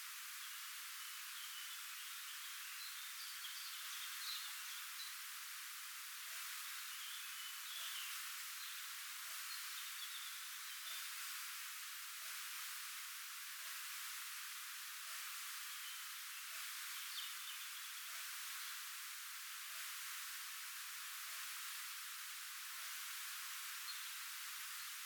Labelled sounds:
Common Chaffinch (Fringilla coelebs)
- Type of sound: song